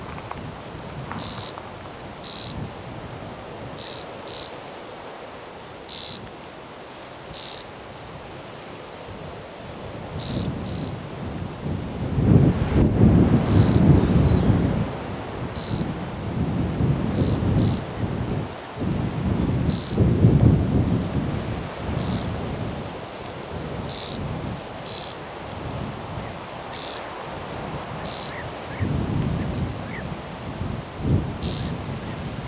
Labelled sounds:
Graceful Prinia (Prinia gracilis)
- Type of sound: song
- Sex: male
- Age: adult
- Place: Kuş cenneti kuş gözlem kulesi, Silifke, Mersin, Turkey
- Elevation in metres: 0
- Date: 2023-05-05 14:00